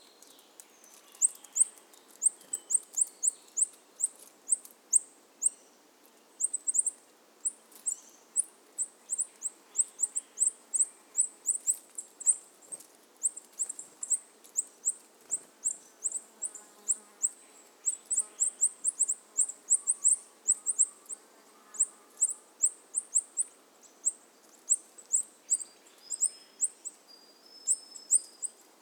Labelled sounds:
Scrubtit (Acanthornis magna)
- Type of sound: call